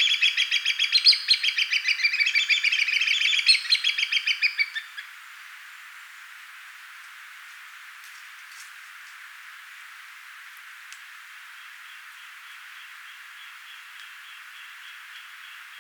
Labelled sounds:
Crowned Hornbill (Lophoceros alboterminatus)
- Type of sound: song